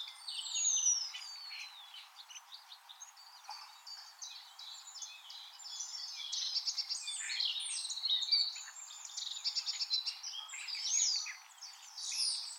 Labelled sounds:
Common Starling (Sturnus vulgaris)